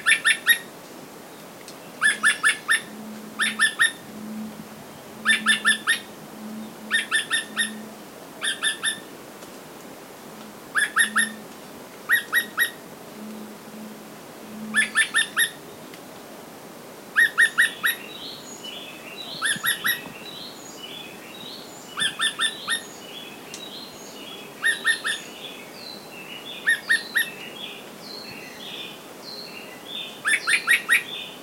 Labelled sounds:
Red-ruffed Fruitcrow (Pyroderus scutatus)
- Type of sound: song